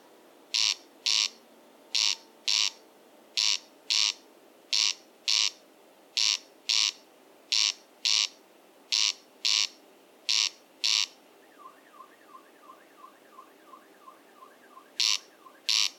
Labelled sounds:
Corn Crake (Crex crex)
- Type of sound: song